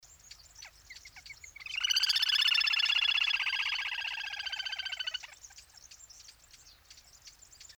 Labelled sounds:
Little Grebe (Tachybaptus ruficollis)
- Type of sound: song
- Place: Alto Guadalquivir (near Villafranca de Córdoba), Córdoba, Andalucía, Spain
- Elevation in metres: 170
- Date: 2018-03-22